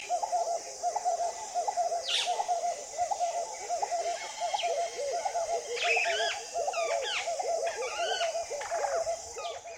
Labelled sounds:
Vinaceous Dove (Streptopelia vinacea)
- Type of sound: song
- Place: Foret classée des Deux Balé, Burkina Faso
- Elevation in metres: 260
- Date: 2017-10-20 08:00
- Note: Typical savannah concerto